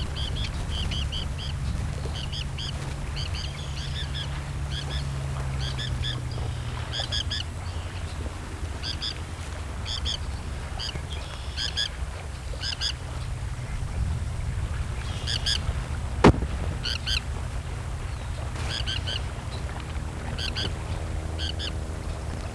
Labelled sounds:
Forster's Tern (Sterna forsteri)
- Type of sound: flight call